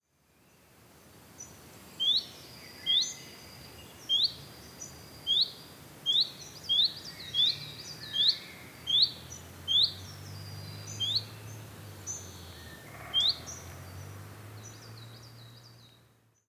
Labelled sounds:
Common Chiffchaff (Phylloscopus collybita)
- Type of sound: call
- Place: Naturpark Stromberg-Heuchelberg, Baden-Württemberg, Germany
- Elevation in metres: 400
- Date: 2020-04-03 17:36
- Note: Unattended recording from frequently used forest track in mixed forest. High-pass filter 75 Hz 48 dB. Equipment: Sony PCM-D100. Extract of XC589341. Not exact location